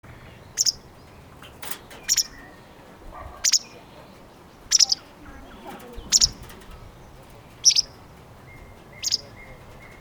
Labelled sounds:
White Wagtail (Motacilla alba)
- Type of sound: call
- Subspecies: alba
- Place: Viktoriya, gorod Cheboksary, Chuvashia, Russian Federation
- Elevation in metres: 120
- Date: 2018-06-02 16:00